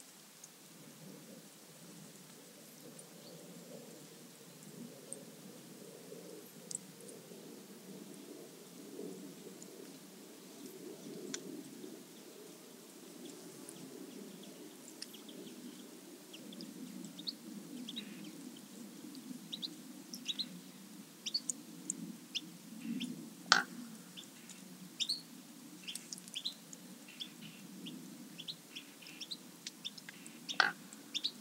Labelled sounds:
Northern Raven (Corvus corax)
- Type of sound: call